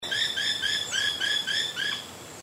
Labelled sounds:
White Woodpecker (Melanerpes candidus)
- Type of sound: alarm call
- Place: Córrego Bebedouro, Patrocínio, Minas Gerais state, Brazil
- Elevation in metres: 1000
- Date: 2011-03-11 09:00